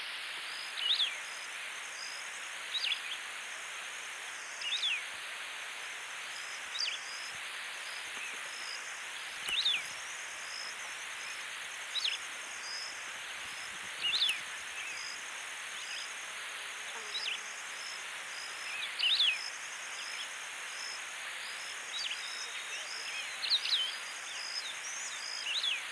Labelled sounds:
Wedge-tailed Grass Finch (Emberizoides herbicola)
- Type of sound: song
- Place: Rio dos Frades, Trancoso, Bahia, Brazil
- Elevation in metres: 5
- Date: 1997-09-19 11:00
- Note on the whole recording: DCB 180-12, natural song, aggressive calls after play-back, during agonistic encounter and fight with another individual